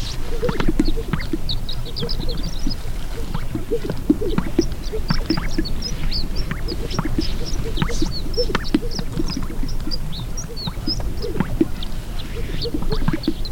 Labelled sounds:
Sage Grouse (Centrocercus urophasianus)
- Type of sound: song